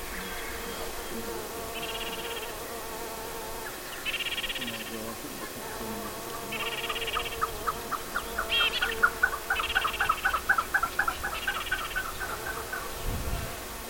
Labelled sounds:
Przevalski's Partridge (Alectoris magna)
- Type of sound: song